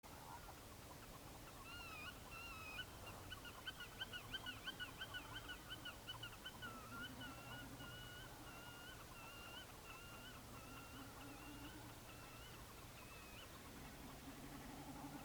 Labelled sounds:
Black-tailed Godwit (Limosa limosa)
- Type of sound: flight call, song
- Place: Petropavlovo, Kilemarskiy Rayon, Respublika Mariy El, Russian Federation
- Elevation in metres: 80
- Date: 2019-05-04 04:00